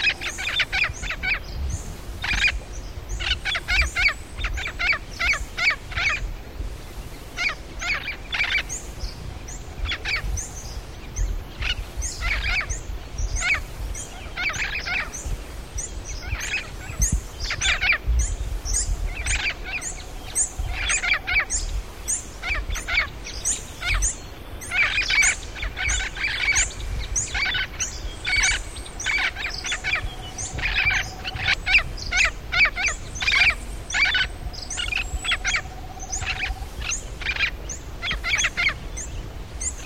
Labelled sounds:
Scaly-naped Amazon (Amazona mercenarius)
- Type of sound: flight call